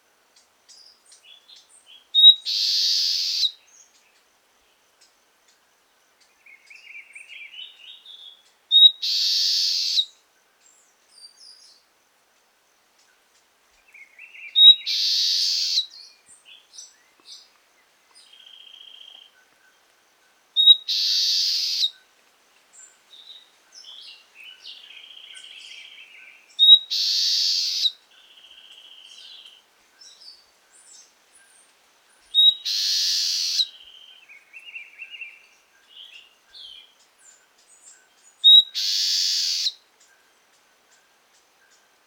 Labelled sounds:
Ochre-rumped Antbird (Drymophila ochropyga)
- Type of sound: song